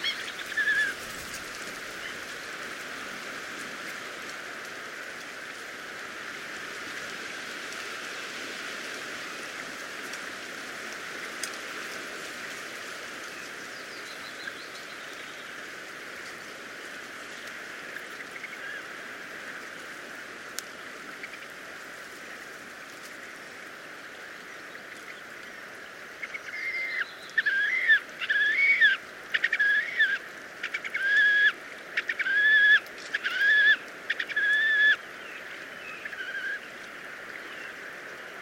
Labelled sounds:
Horned Grebe (Podiceps auritus)